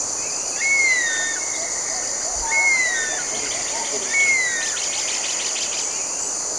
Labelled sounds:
Philippine Eagle (Pithecophaga jefferyi)
- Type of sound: call
- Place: Eagle Centre, Mindanao, Philippines
- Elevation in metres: 380
- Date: 2014-03-22 08:20
- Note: Adult bird calling perched in tree with nest and one juvenile